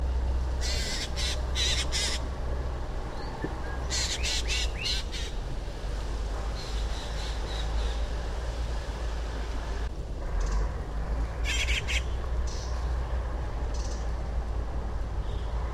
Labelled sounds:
San Blas Jay (Cyanocorax sanblasianus)
- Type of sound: call
- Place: Colima, Armería Municipality, Colima, Mexico
- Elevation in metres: 0
- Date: 2016-05-18 16:00